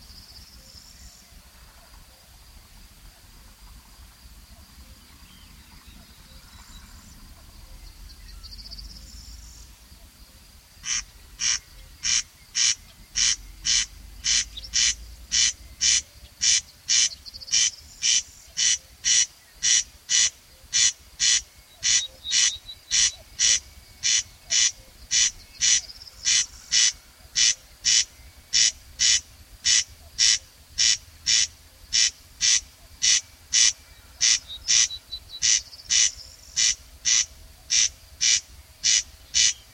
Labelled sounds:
Corn Crake (Crex crex)
- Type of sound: song